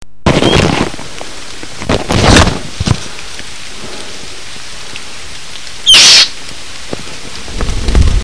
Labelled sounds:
Slaty-crowned Antpitta (Grallaricula nana)
- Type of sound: call
- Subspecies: hallsi
- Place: Lepipuerto, Serrania de los Yariguies, Colombia
- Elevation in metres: 2900
- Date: 2005-01-10 14:00
- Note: Call, then distress call. Holotype on G. n. hallsi in the hand